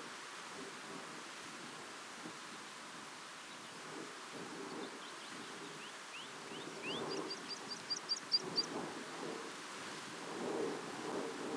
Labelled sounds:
Meadow Pipit (Anthus pratensis)